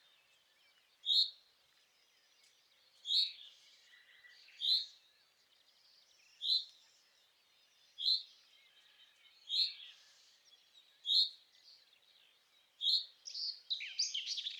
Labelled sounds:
Common Chaffinch (Fringilla coelebs)
- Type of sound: Rain song
- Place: Arrondissement de Montbard (near Sainte-Colombe), Côte-d'Or, Bourgogne-Franche-Comté, France
- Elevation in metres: 460
- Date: 2023-04-30 06:48